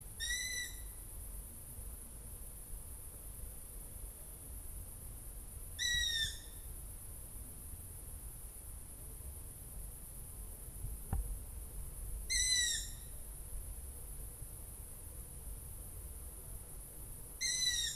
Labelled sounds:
Long-eared Owl (Asio otus)
- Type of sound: begging call
- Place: Zwolle, Zwolle, Overijssel, Netherlands
- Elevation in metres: 0
- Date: 2019-08-23 22:30